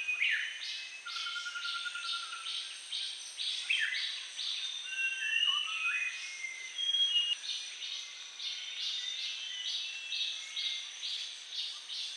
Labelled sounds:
Moustached Babbler (Malacopteron magnirostre)